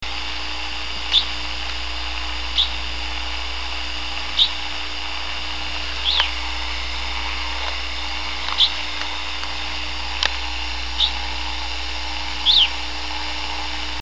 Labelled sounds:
Chalk-browed Mockingbird (Mimus saturninus)
- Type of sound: call
- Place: Serra da Passira, Passira, Pernambuco, Brazil
- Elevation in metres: 146
- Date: 2005-11-06 12:00